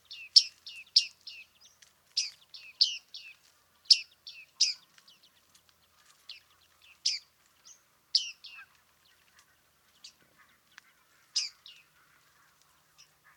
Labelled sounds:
Bearded Reedling (Panurus biarmicus)
- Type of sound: call